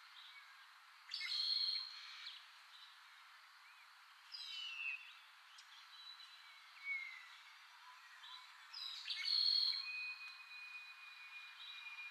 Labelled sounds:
Red-winged Blackbird (Agelaius phoeniceus)